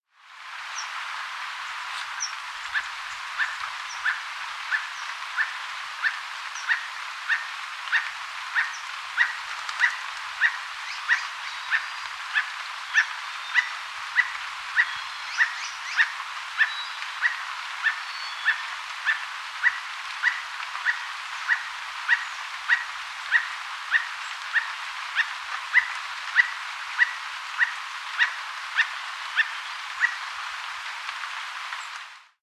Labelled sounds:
Black-throated Toucanet (Aulacorhynchus atrogularis)
- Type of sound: song
- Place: Abra Patricia road, San Martín, Peru
- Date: 2008-01-05 11:00
- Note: ID certainty 100%. (Archiv. tape 526 side A track 181 seq. A)